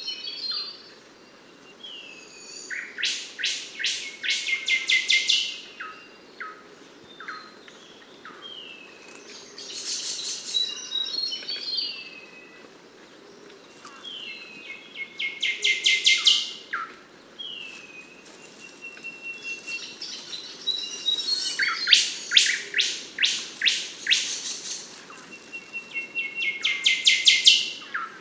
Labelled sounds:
Regent Whistler (Pachycephala schlegelii)
- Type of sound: song